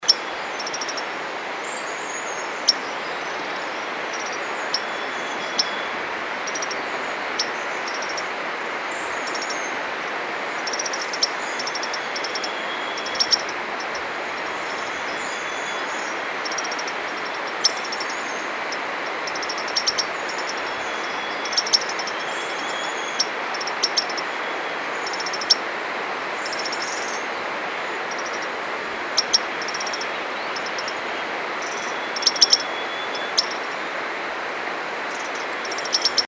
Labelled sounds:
Rufous-breasted Accentor (Prunella strophiata)
- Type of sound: call
- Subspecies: strophiata
- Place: Paro Chuu, Bhutan
- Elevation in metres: 2400
- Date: 2012-11-02 12:00
- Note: Several birds moving through grass, bank habitat near the river